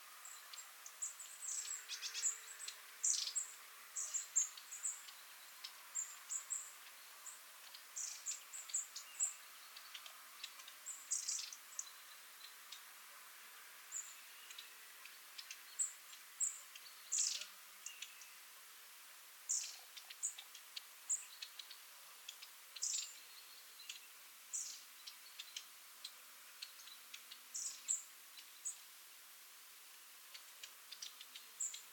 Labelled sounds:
Long-tailed Tit (Aegithalos caudatus)
- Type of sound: call
- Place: Miszkowice (near Bukówka), Kamienna Góra County, Lower Silesian Voivodeship, Poland
- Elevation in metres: 550
- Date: 2022-10-13 08:00